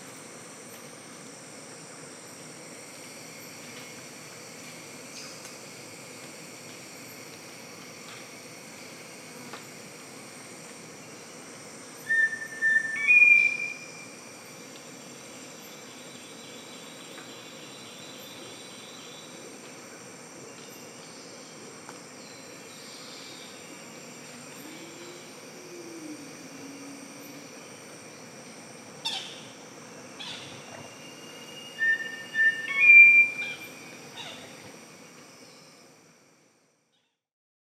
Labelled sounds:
Golden Myna (Mino anais)
- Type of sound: song